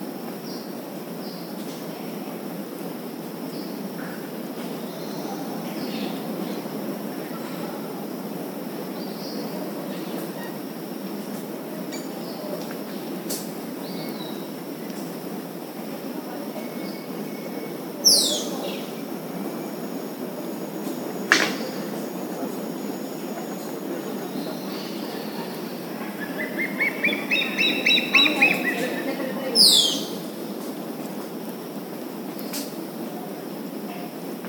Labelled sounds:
Common Black Hawk (Buteogallus anthracinus)
- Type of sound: song